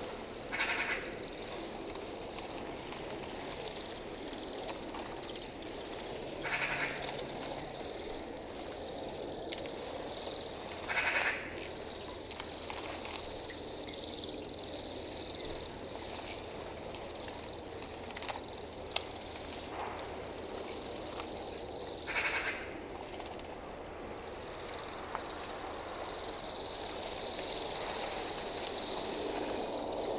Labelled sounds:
Bohemian Waxwing (Bombycilla garrulus)
- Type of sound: call